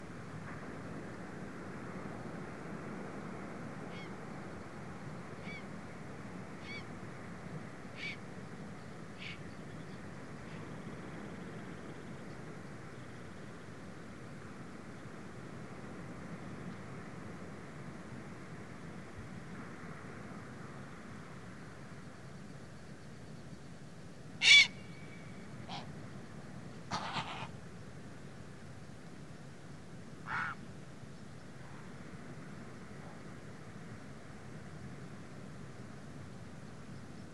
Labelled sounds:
Grey Heron (Ardea cinerea)
- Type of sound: nocturnal flight call
- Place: Ballyvoge, Cork, County Cork, Ireland
- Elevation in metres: 50
- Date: 2022-05-14 02:00